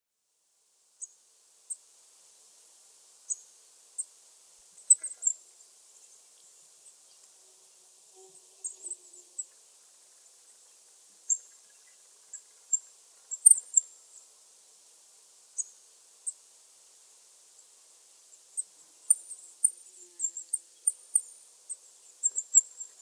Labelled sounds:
Golden-crowned Kinglet (Regulus satrapa)
- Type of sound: call
- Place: Stoneham-et-Tewkesbury, La Jacques-Cartier, Québec, Canada
- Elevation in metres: 300
- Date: 2012-07-29 08:30